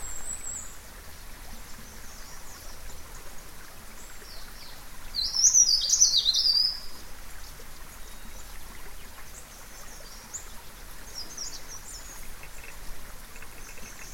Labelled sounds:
Scaly-breasted Cupwing (Pnoepyga albiventer)
- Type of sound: song